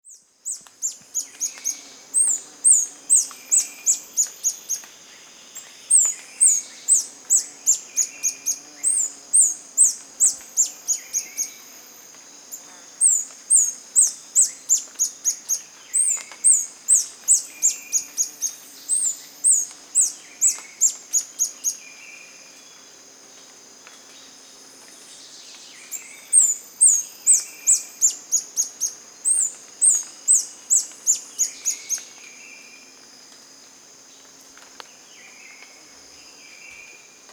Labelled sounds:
Reddish Hermit (Phaethornis ruber)
- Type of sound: song
- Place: Régina, Montagne tortue, French Guiana
- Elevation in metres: 60
- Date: 2010-09-14